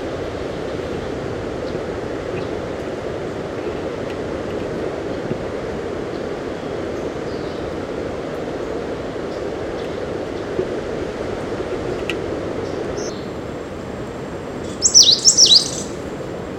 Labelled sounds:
Lesser Greenlet (Pachysylvia decurtata)
- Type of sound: call